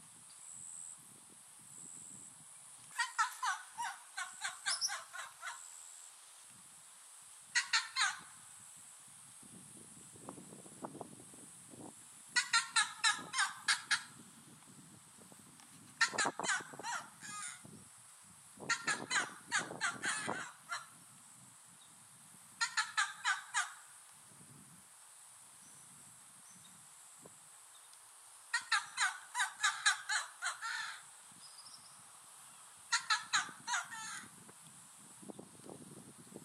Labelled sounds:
Red-throated Caracara (Ibycter americanus)
- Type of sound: song